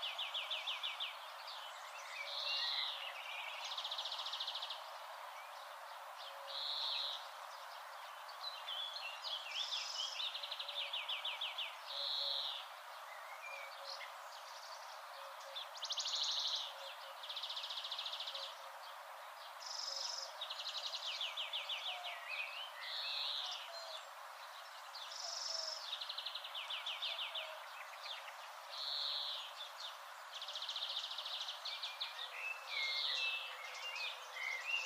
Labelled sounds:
Western Bonelli's Warbler (Phylloscopus bonelli)